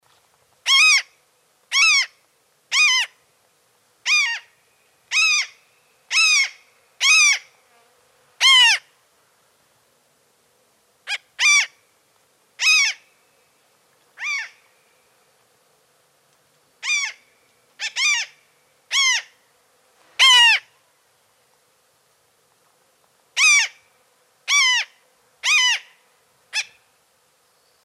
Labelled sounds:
Large-billed Tern (Phaetusa simplex)
- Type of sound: flight call
- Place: Rio Sucuriú, Três Lagoas, Mato Grosso do Sul, Brazil
- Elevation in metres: 290
- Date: 2019-07-22 8:40